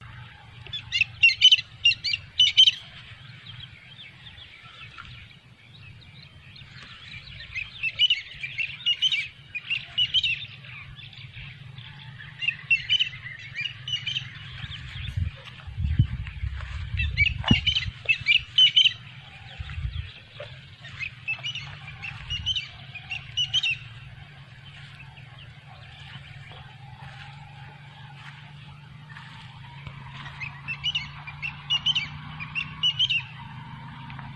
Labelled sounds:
Shelley's Francolin (Scleroptila shelleyi)
- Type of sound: song
- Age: adult
- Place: Mandegee farm, oloitoktok, Kenya
- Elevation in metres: 1500
- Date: 2021-01-27 19:02
- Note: two groups responding to each other in open fields